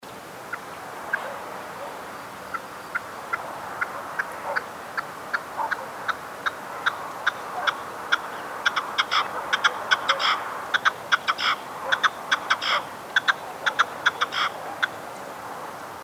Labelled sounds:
Red-legged Partridge (Alectoris rufa)
- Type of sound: song
- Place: near Manacor, Mallorca, Spain
- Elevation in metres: 50
- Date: 2019-08-10